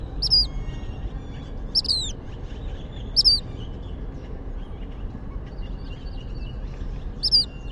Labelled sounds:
Black Phoebe (Sayornis nigricans)
- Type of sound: call
- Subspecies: semiater
- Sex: male
- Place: parque de la amistad, Tijuana, Baja California, Mexico
- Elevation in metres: 140
- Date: 2016-10-23 18:00